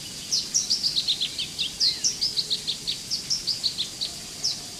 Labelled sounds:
Southern Yellowthroat (Geothlypis velata)
- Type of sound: song
- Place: Sorocaba, São Paulo, Brazil
- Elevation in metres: 550
- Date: 2017-11-17 08:30